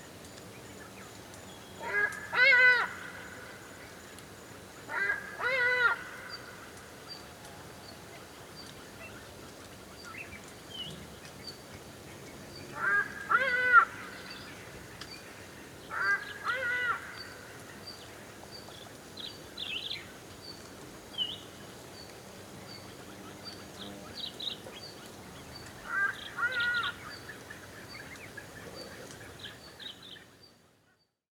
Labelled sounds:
Hadada Ibis (Bostrychia hagedash)
- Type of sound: flight call